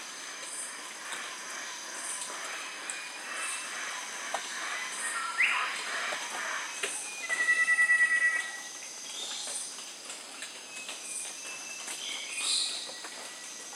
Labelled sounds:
Banded Yellow Robin (Gennaeodryas placens)